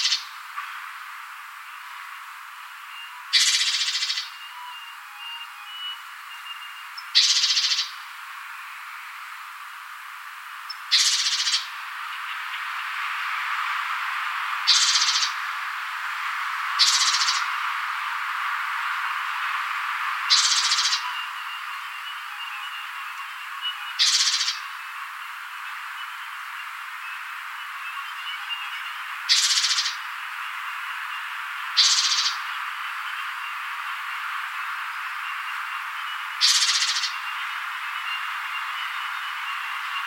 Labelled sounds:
Great Tit (Parus major)
- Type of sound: alarm call